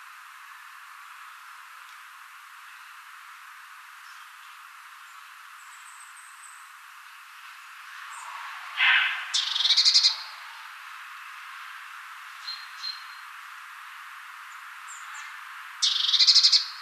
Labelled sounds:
Eurasian Blue Tit (Cyanistes caeruleus)
- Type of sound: call